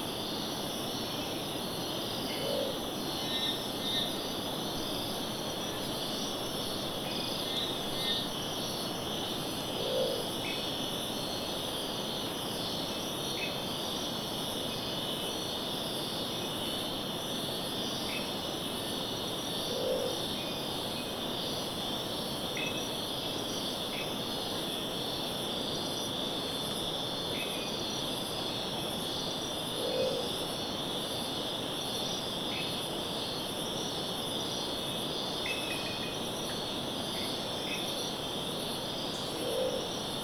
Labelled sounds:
Crested Owl (Lophostrix cristata)
- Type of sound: song